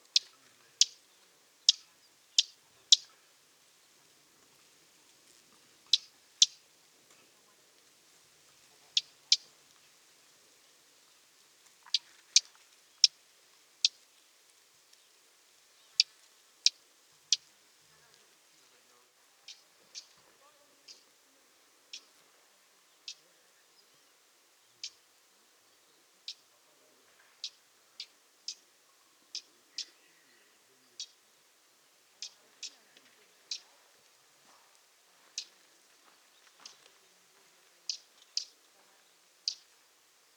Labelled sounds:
Dusky Warbler (Phylloscopus fuscatus)
- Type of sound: call